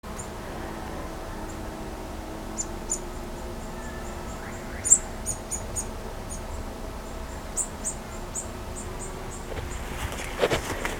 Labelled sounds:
Wood Warbler (Phylloscopus sibilatrix)
- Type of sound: call
- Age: juvenile
- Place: Viktoriya, gorod Cheboksary, Chuvashia, Russian Federation
- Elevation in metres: 120
- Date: 2019-08-04 09:30